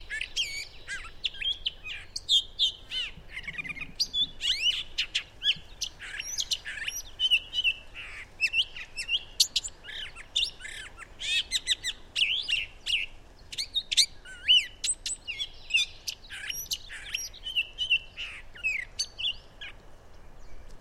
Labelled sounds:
Long-billed Thrasher (Toxostoma longirostre)
- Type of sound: song
- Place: General Bravo, Nuevo León, Mexico
- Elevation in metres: 260
- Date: 2017-05-11 12:00